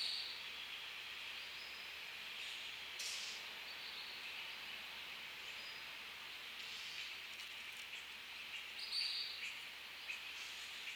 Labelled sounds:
Grey Kingbird (Tyrannus dominicensis)